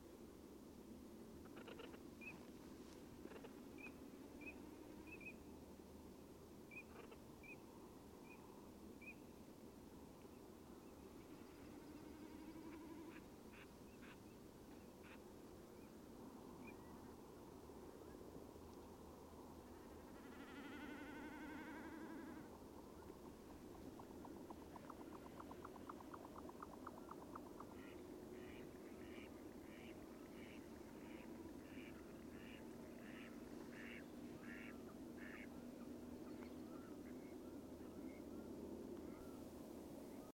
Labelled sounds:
Jack Snipe (Lymnocryptes minimus)
- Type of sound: song